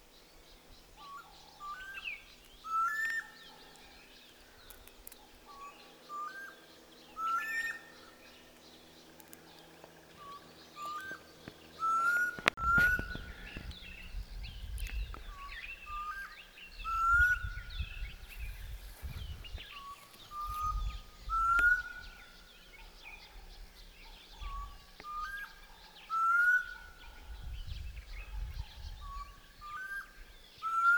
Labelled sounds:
Black Cuckoo (Cuculus clamosus)
- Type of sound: call